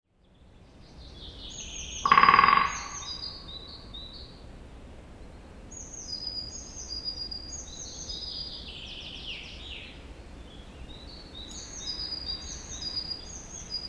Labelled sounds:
Great Spotted Woodpecker (Dendrocopos major)
- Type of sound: drumming
- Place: Gmina Iłowo-Osada (near Iłowo-Osada), Działdowo County, Warmian-Masurian Voivodeship, Poland
- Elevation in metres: 170
- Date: 2014-04-24 08:00